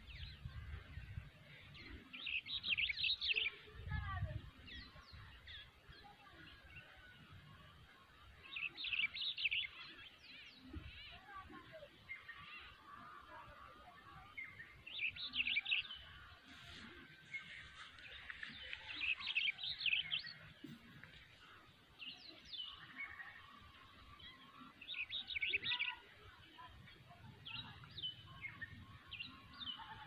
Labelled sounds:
Abyssinian Wheatear (Oenanthe lugubris)
- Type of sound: song